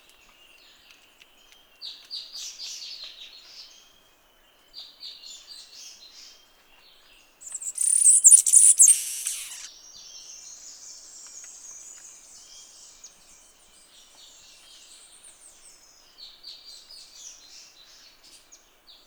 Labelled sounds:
Slaty Finch (Haplospiza rustica)
- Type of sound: song